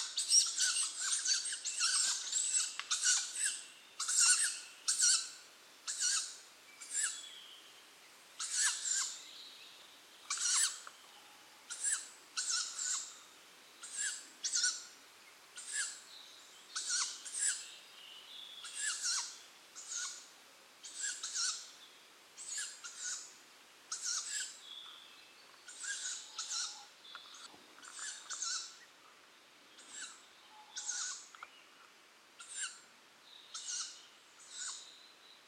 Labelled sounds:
Tawny Owl (Strix aluco)
- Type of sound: begging call